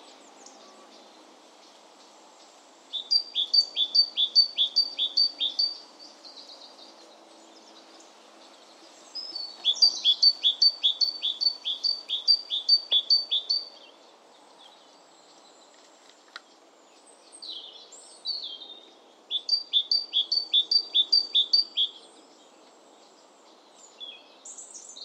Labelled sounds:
Great Tit (Parus major)
- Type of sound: song